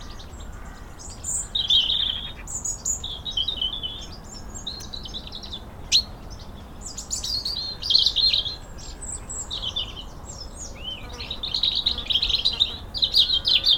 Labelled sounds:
European Robin (Erithacus rubecula)